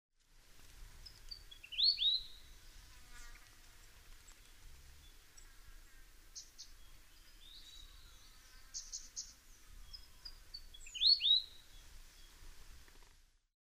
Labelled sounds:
Weebill (Smicrornis brevirostris)
- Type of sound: call
- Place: Patchewollock Bushland Reserve, Victoria, Australia
- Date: 2023-10-18 08:00